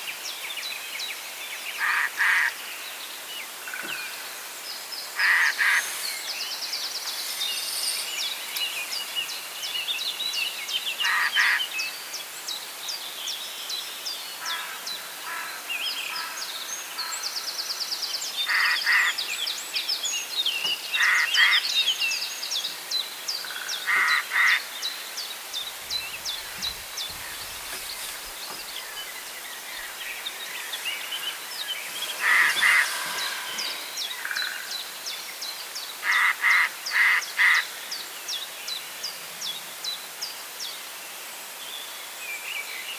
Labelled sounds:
Eurasian Jay (Garrulus glandarius)
- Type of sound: call